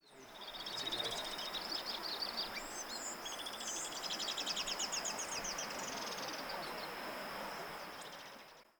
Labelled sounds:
Ochre-breasted Brushfinch (Atlapetes semirufus)
- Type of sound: song
- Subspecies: majusculus
- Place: Finca La Garantía, Vereda Brisas del Tonce, Chameza, Casanare, Colombia
- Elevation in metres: 1500
- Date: 2015-04-10 09:20